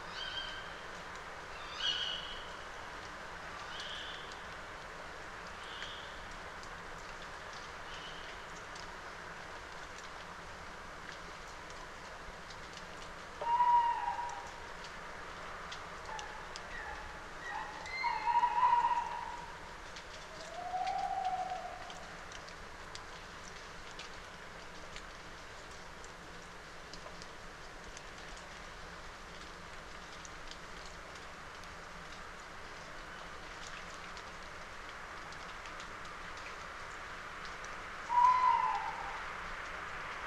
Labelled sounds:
Tawny Owl (Strix aluco)